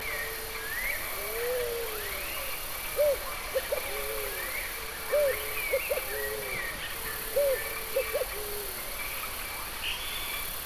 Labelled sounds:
Red-billed Pigeon (Patagioenas flavirostris)
- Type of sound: song
- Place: Hotel Talinul grounds, San Luis Potosí 100 -, Mexico
- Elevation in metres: 300
- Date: 2000-06-07 17:00